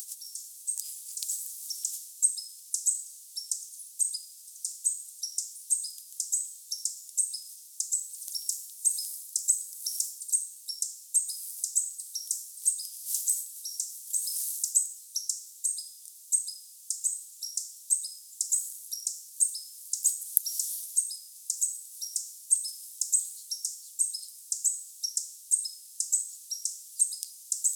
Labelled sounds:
Mexican Violetear (Colibri thalassinus)
- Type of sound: song
- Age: adult
- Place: Rincon Suizo Restaurante, (ebird hotspot), Tecpan, Guatemala
- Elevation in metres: 2500
- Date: 2023-02-02 08:00